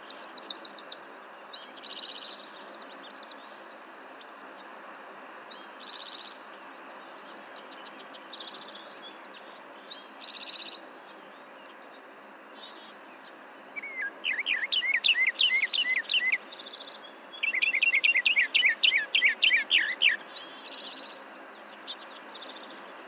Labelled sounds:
Northern Mockingbird (Mimus polyglottos)
- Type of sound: song